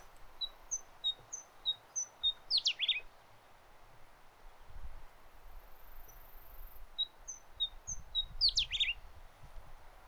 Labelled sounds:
Rufous Bristlebird (Dasyornis broadbenti)
- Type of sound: song
- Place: Island Arch Lookout, Australia
- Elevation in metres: 10
- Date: 2024-01-28 14:00